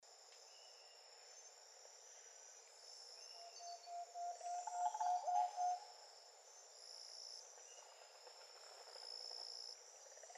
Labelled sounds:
Thrush-like Antpitta (Myrmothera campanisona)
- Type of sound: song
- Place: Montagne de Kaw - Roura, French Guiana
- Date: 2010-06-26 07:23